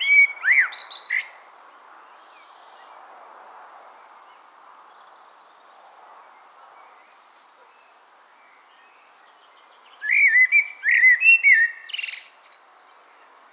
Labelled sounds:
Common Blackbird (Turdus merula)
- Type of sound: song